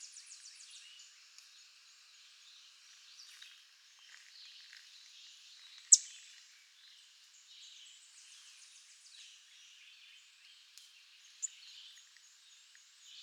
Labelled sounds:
Tennessee Warbler (Leiothlypis peregrina)